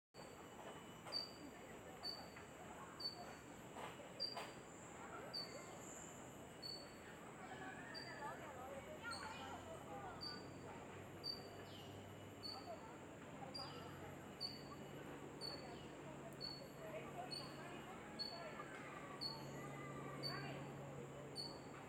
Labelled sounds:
Sakhalin Leaf Warbler (Phylloscopus borealoides)
- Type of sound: call
- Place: Singapore
- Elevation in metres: 40
- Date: 2021-11-27 10:00
- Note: Bird was first heard calling, then later seen. Recorded call to confirm close to 5 kHz